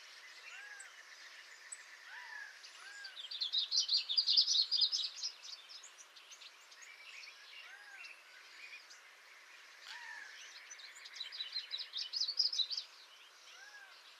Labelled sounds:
Audubon's Warbler (Setophaga auduboni)